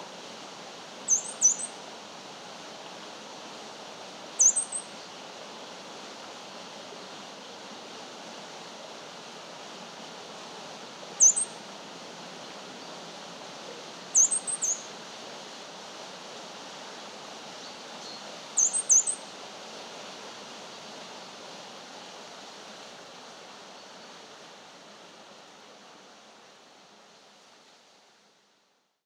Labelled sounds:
Great Tit (Parus major)
- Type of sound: song